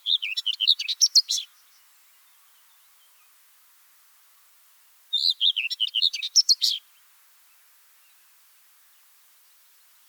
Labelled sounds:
Common Whitethroat (Curruca communis)
- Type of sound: song